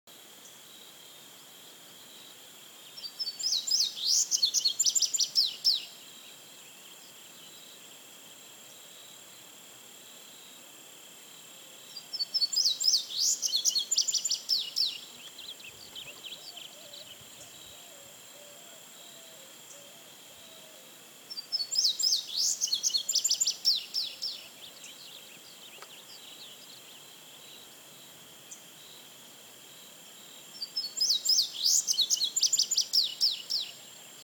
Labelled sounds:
Indigo Bunting (Passerina cyanea)
- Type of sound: song
- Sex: male
- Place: Palo Verde Ecological Reserve, Riverside County, California, United States
- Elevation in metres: 90
- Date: 2013-05-31 05:15
- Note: Bird was singing from the top of a nearby cottonwood tree about 20 m from me